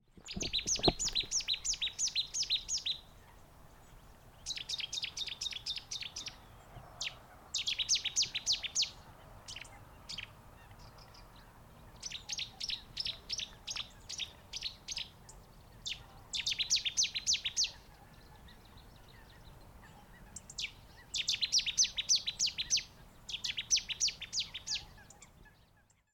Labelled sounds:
Cetti's Warbler (Cettia cetti)
- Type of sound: song
- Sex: male, uncertain
- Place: Schinias (National Park), Greece
- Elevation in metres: 0
- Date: 2021-10-22 07:30
- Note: Extended song; one bird really going for it, from dense tamarisks near water's edge, although song perhaps not quite a fully developed and crystallized spring song